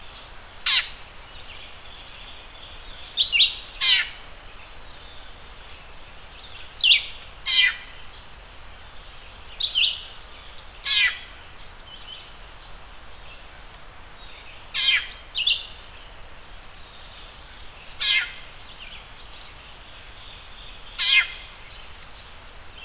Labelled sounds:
Yellow-breasted Chat (Icteria virens)